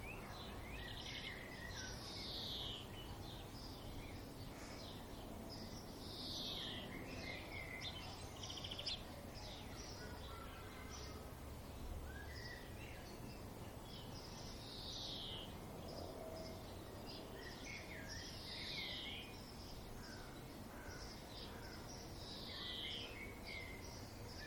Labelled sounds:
European Greenfinch (Chloris chloris)
- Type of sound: call, song
- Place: Region Hannover (near Uetze), Niedersachsen, Germany
- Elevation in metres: 60
- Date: 2021-06-22 07:19
- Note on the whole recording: Tascam DR-05X – recording not modified. Habitat: House gardens